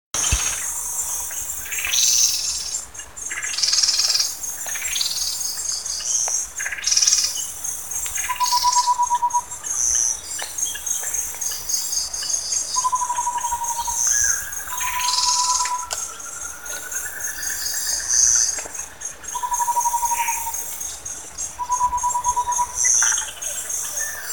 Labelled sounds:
Chestnut-winged Babbler (Cyanoderma erythropterum)
- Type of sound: call, song
- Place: Johor (near Mersing), Johor, Malaysia
- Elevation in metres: 0
- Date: 2017-08-20 07:16